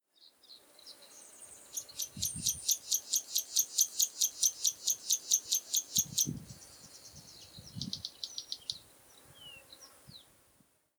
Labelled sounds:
Black-chested Prinia (Prinia flavicans)
- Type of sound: alarm call
- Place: Karee Kloof Private Nature Reserve, Free State, South Africa
- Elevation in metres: 1400
- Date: 2019-01-23 14:50
- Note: Bird calling roughly 5 mts from recorder. Bird seemed to start calling in response to my movement, as I neared a drying pool of water under an African Olive. Amplification Peak -3.0dB, Noise Reduction 12dB, High Pass Filter 300hz 12dB. Recording made with Cell Phone using AudioRec